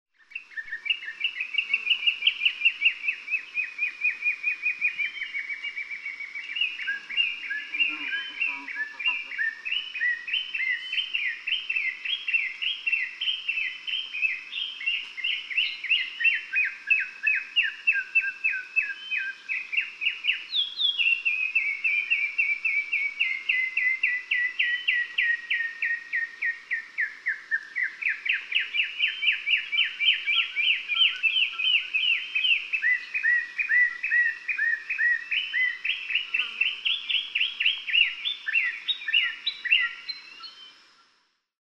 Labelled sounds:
Miombo Scrub Robin (Cercotrichas barbata)
- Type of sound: song
- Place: Kawambwa area, Luapula province, Zambia
- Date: 2016-09-17 08:00